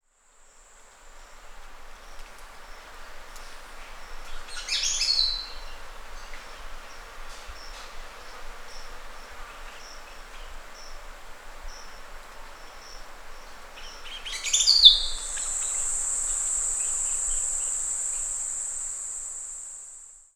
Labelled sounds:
Eungella Honeyeater (Bolemoreus hindwoodi)
- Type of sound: song
- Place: Diggings Rd, Eungella, Queensland, Australia
- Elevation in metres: 850
- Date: 2012-12-16 15:30